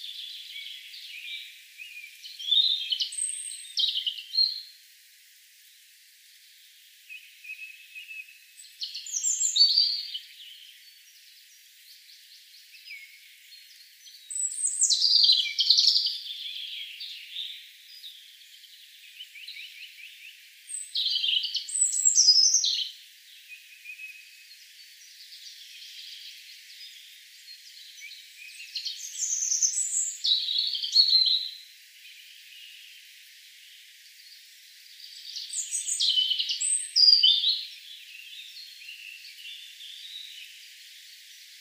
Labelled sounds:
European Robin (Erithacus rubecula)
- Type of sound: song